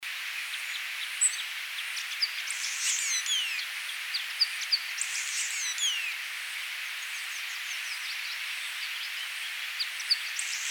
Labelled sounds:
Brown-capped Weaver (Ploceus insignis)
- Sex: male
- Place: Kirinyaga County, Kenya
- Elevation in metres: 2100
- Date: 2018-11-14 07:06